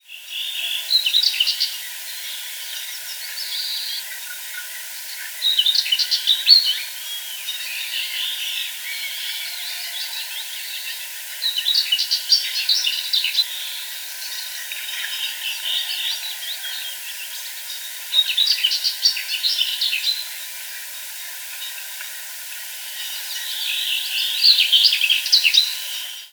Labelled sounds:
Common Whitethroat (Curruca communis)
- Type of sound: song
- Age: adult
- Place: Kraksletta, Tromsø, Troms og Finnmark, Norway
- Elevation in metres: 10
- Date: 2022-06-17 03:00
- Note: Mixpre3 Telinga close to the fjord and in birch forest, 7C overcast